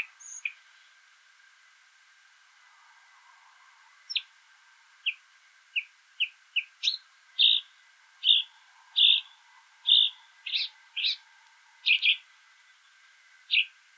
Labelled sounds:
Marsh Warbler (Acrocephalus palustris)
- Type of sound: song